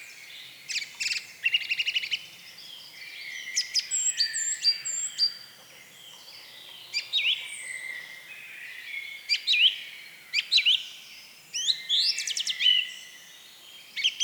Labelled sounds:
Song Thrush (Turdus philomelos)
- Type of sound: song